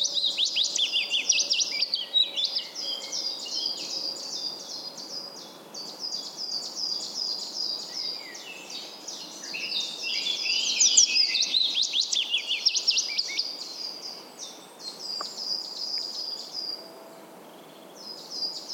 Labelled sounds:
Willow Warbler (Phylloscopus trochilus)
- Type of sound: song